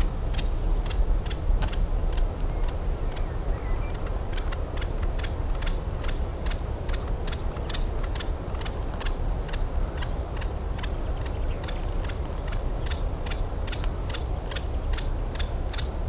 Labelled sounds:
Barbary Partridge (Alectoris barbara)
- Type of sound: alarm call